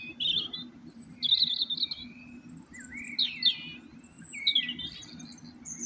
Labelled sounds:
Great Tit (Parus major)
- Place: Le Bouscat, Gironde, Nouvelle-Aquitaine, France
- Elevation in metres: 20
- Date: 2021-03-17 06:08